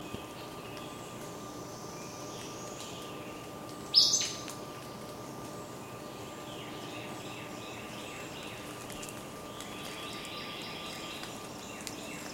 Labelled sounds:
Acadian Flycatcher (Empidonax virescens)
- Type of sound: song
- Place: Oxford, Lafayette County, Mississippi, United States
- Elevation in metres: 170
- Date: 2015-05-31 07:00
- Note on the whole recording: No editing performed except to remove voiceover. Bird was approximately 10m inside the forest edge in upland Oak/Hickory forest in an urban park